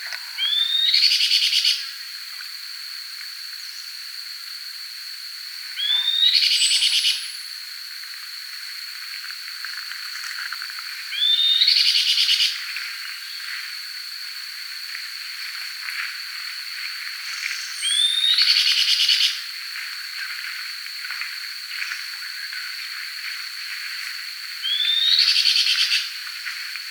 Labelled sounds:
Spot-necked Babbler (Stachyris strialata)
- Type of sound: call
- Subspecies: swinhoei
- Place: Jianfengling, Hainan, China
- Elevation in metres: 1000
- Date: 2018-12-07 10:00
- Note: interesting distinctive song or call heard in montane forest of Hainan: long drawn out tone rising from 3 to 4.5 kHz followed by a rattle